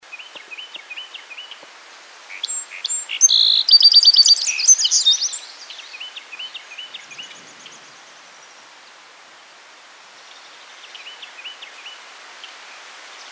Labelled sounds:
Song Sparrow (Melospiza melodia)
- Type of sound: song
- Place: Franklin Township, Somerset, New Jersey, United States
- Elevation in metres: 30
- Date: 2013-05-12 10:30
- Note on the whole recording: Natural songs from a bird perched about 3m up in crown of osier dogwood in brushy wet area near field edge. Switches song type at about 1:53